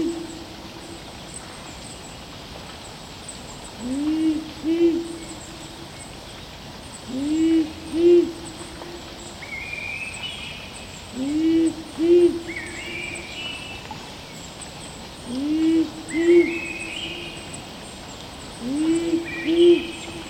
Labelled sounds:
Powerful Owl (Ninox strenua)